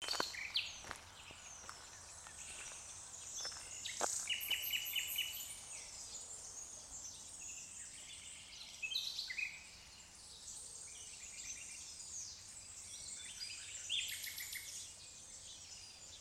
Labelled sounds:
Common Nightingale (Luscinia megarhynchos)
- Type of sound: song
- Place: Montsià (near Amposta), Tarragona, Catalunya, Spain
- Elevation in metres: 10
- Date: 2022-05-23 06:30